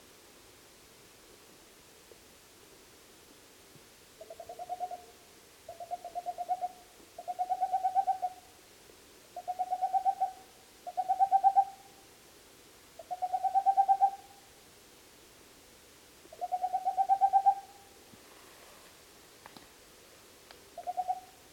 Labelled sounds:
Boreal Owl (Aegolius funereus)
- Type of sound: song